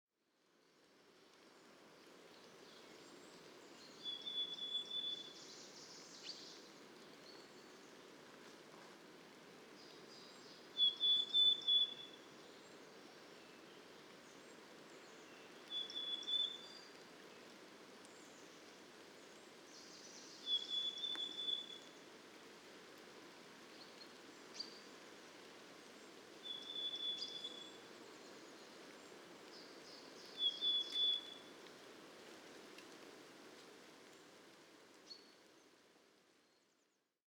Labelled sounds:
Caspian Tit (Poecile hyrcanus)
- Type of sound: song
- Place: Roodbarak, Iran
- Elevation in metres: 1400
- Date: 2017-04-15 10:32